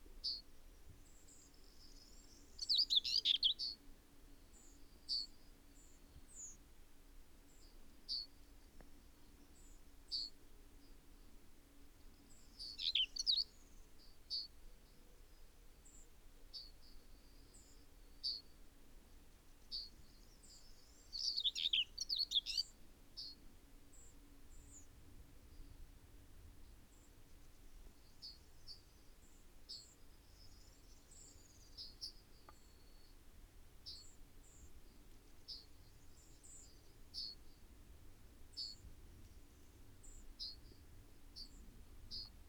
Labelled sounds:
Common Whitethroat (Curruca communis)
- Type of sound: song
- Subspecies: communis
- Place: Ryedale District (near West Lutton), North Yorkshire, England, United Kingdom
- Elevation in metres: 100
- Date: 2021-07-10 06:32